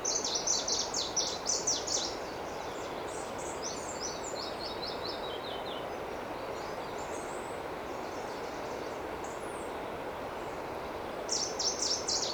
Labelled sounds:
Green Warbler (Phylloscopus nitidus)